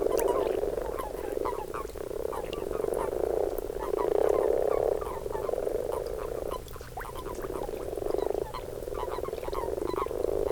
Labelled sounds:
Common Frog (Rana temporaria)
- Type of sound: advertisement call